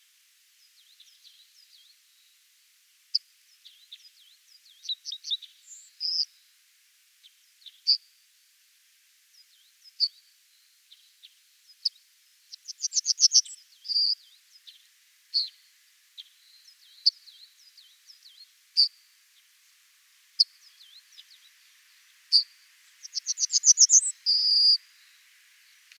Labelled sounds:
Yellowhammer (Emberiza citrinella)
- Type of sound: song